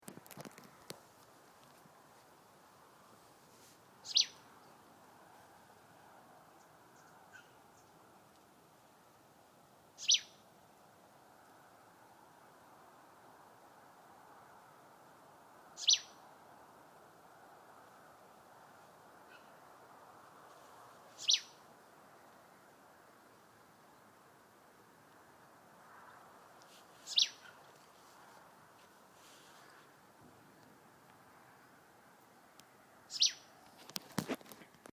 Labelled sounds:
White-breasted Robin (Quoyornis georgianus)
- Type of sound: call
- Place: Hillarys Beach Park, Perth Western Australia, Australia
- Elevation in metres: 10
- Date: 2012-06-18
- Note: Northern sandplain form - thought by Ford to have a different call